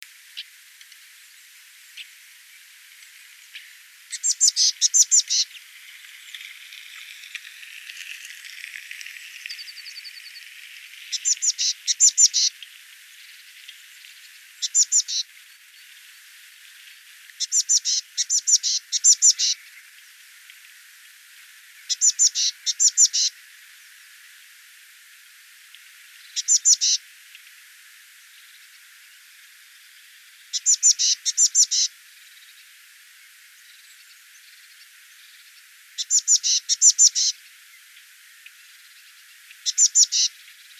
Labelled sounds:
Great Tit (Parus major)
- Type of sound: call
- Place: Augsburg, Siebentischwald, near Preßmarsches Gut, Germany
- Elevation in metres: 500
- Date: 2016-04-21 15:00
- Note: in mixed forest - at a treelined lane by a large open area -sound was trapped - recorder was fastened there in a apple tree